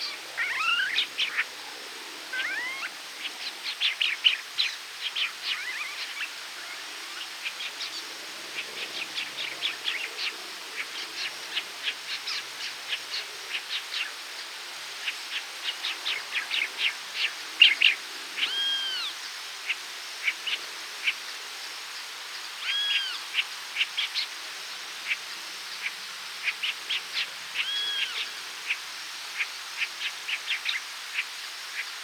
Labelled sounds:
Smooth-billed Ani (Crotophaga ani)